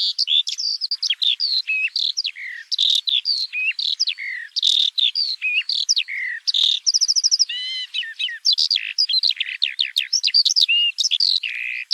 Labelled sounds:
Eurasian Skylark (Alauda arvensis)
- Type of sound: song